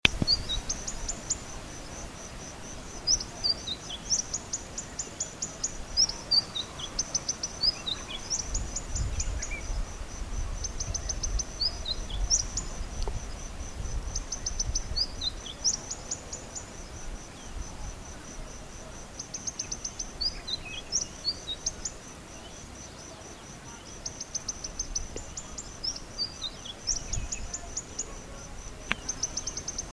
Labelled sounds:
Short-winged Cisticola (Cisticola brachypterus)
- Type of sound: song
- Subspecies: isabellinus
- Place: Xanadu Farm, Lusaka, Zambia
- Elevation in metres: 1400
- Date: 2010-01-03